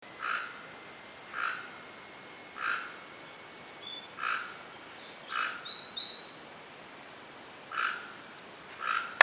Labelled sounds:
Toco Toucan (Ramphastos toco)
- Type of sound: call, song
- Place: Porto Estrela, Mato Grosso, Brazil
- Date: 2017-07-04 16:30